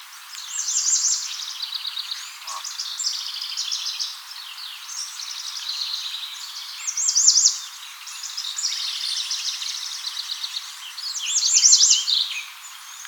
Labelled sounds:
American Redstart (Setophaga ruticilla)
- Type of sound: song
- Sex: male
- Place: Deschutes River Trail, Bend, Oregon, United States
- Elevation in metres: 1200
- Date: 2015-06-19 09:48
- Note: Olympus LS-11, internal mic